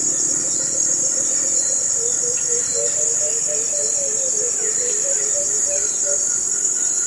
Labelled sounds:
Bay Coucal (Centropus celebensis)
- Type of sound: call
- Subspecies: celebensis
- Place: Bogani Nani Wartabone National Park, Sulawesi, Indonesia
- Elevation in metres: 360
- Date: 2013-09-23 16:30